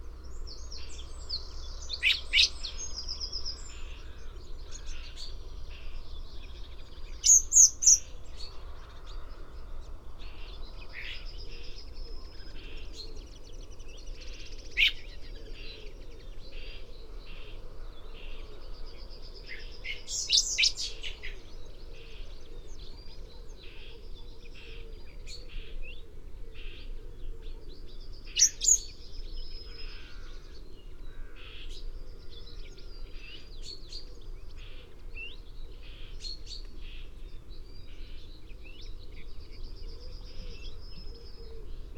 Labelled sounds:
Common Blackbird (Turdus merula)
- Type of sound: call